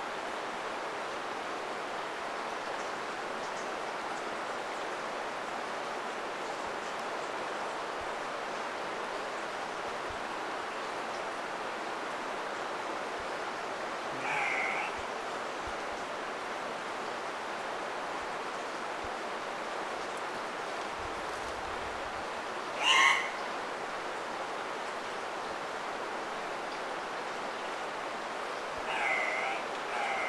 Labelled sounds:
Andean Cock-of-the-rock (Rupicola peruvianus)
- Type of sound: song